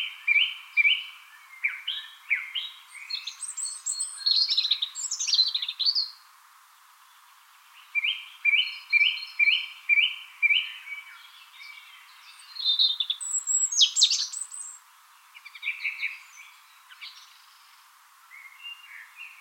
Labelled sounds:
Song Thrush (Turdus philomelos)
- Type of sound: song